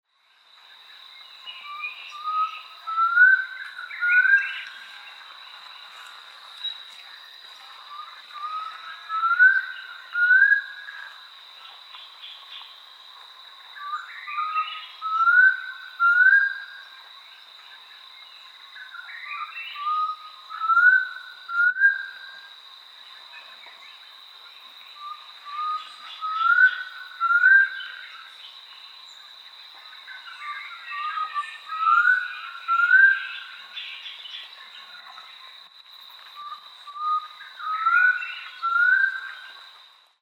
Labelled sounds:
Black Cuckoo (Cuculus clamosus)
- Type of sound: song
- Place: Buhoma, Bwindi Impenetrable Forest, Uganda
- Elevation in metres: 1500
- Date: 2015-03-01 07:12
- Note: Habitat: garden, secondary evergreen forest